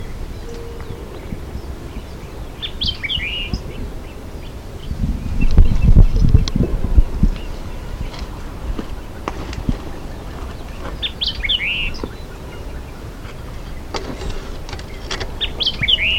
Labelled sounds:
White-eyed Vireo (Vireo griseus)
- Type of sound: song
- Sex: male
- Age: adult
- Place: Brownsville, Cameron County, Texas, United States
- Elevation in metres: 10
- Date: 1999-04-11 10:30